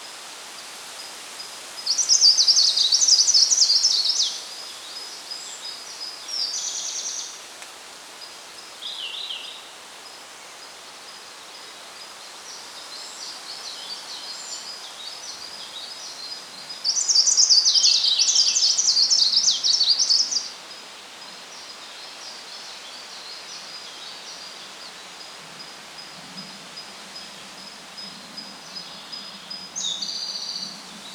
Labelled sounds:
Two-barred Warbler (Phylloscopus plumbeitarsus)
- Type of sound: song